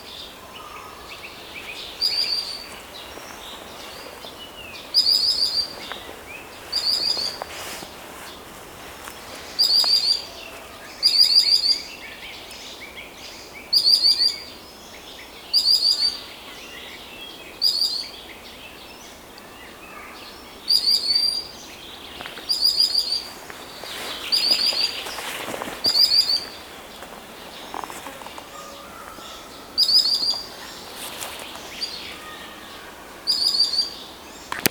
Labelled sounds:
Common Sandpiper (Actitis hypoleucos)
- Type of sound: alarm call